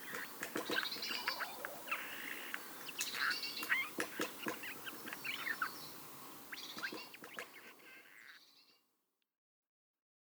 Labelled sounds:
Eurasian Jay (Garrulus glandarius)
- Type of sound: song